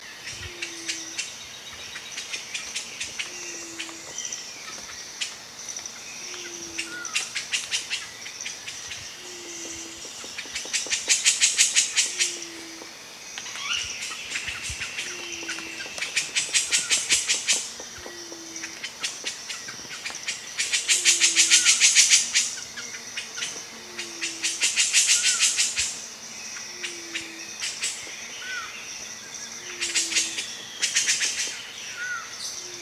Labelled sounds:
Red-crowned Ant Tanager (Habia rubica)
- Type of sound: call
- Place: Boa Nova humid area, Bahia, Brazil
- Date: 2004-02-06 05:45
- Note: ID certainty 100%. (Archiv. tape 308 side B track 14 seq. A)